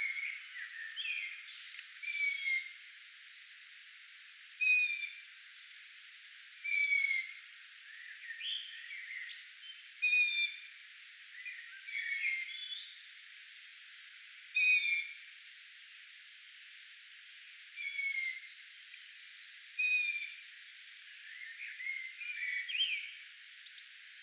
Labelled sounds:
Long-eared Owl (Asio otus)
- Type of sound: begging call